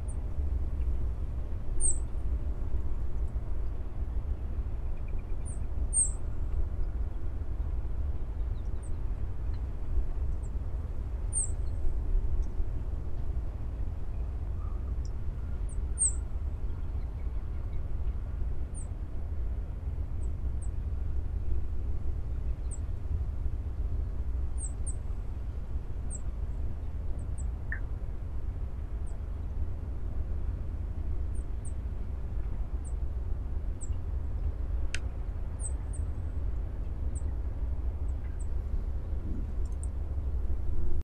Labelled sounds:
Rock Bunting (Emberiza cia)
- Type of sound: call